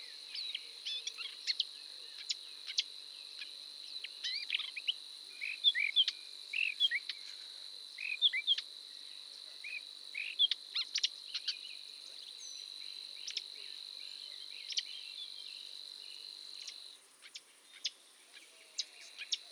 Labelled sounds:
Marsh Warbler (Acrocephalus palustris)
- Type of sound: song